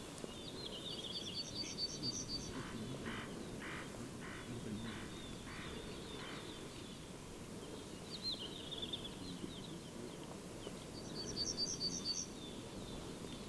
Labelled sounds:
Pine Bunting (Emberiza leucocephalos)
- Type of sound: song